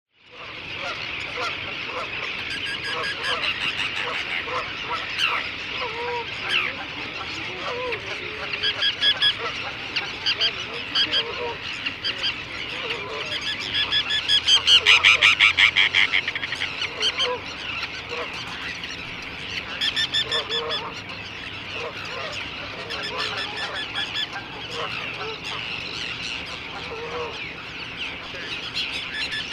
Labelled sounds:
Forster's Tern (Sterna forsteri)
- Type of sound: call
- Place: Bolsa Chica Ecological Preserve, Huntington Beach, Orange County, California, United States
- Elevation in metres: 0
- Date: 2015-04-09 09:41
- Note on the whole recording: adult on top of post hoping to be fed, it often calls when other Forster's Terns fly near near tern colonies and many calling Elegant Terns and Forster's Terns in background same as bird in recordings XC302649 and XC302651